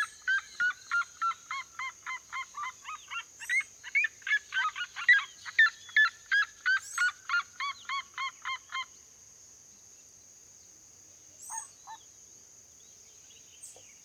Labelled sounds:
Red-legged Seriema (Cariama cristata)
- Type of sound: song